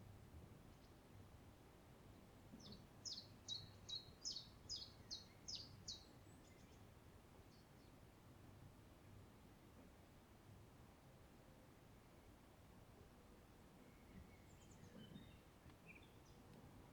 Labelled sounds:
Common Chiffchaff (Phylloscopus collybita)